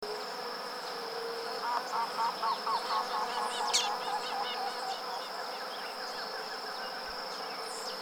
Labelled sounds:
Dark-billed Cuckoo (Coccyzus melacoryphus)
- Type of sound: song
- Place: Ibitinga, São Paulo, Brazil
- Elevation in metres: 480
- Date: 2017-01-29 07:00